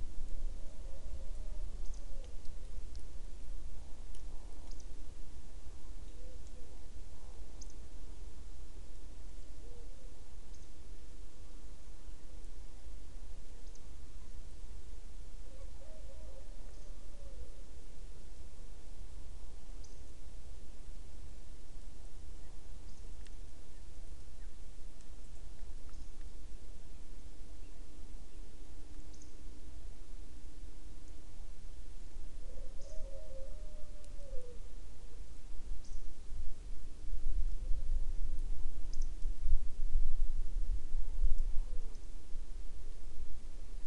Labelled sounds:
Eurasian Woodcock (Scolopax rusticola)